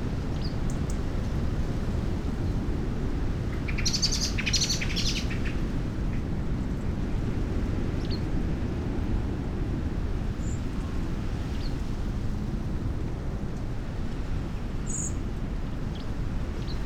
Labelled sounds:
Eurasian Tree Sparrow (Passer montanus)